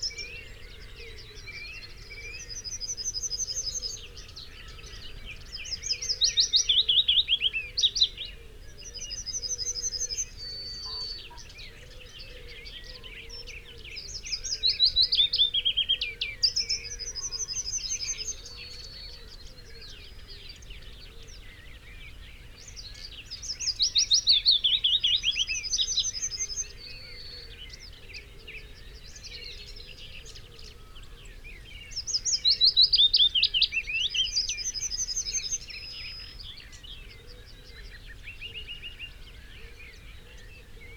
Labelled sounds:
Willow Warbler (Phylloscopus trochilus)
- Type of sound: song